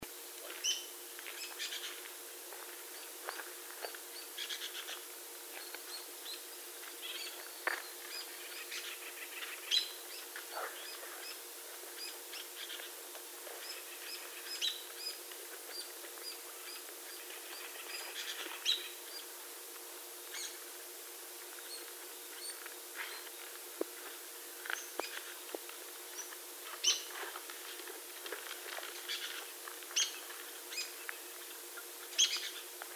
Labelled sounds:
Arizona Woodpecker (Leuconotopicus arizonae)
- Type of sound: call
- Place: South Fork Cave Creek Canyon, Chiricahua Mountains, Cochise County, Arizona, United States
- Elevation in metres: 1700
- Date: 1990-07-03
- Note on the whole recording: Natural vocalizations (sounds like agitated calls from adult and begging from young?) from two or three individuals in semi-humid sycamore-oak-juniper-pine vegetation near creek